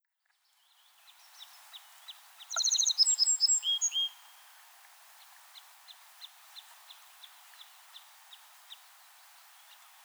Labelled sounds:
Little Bunting (Emberiza pusilla)
- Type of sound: song
- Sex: male
- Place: Sodankylä, Pohjois-Lappi, Lapland, Finland
- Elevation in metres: 180
- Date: 2016-06-15 07:30
- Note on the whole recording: The bird changed phrase type in the middle of recording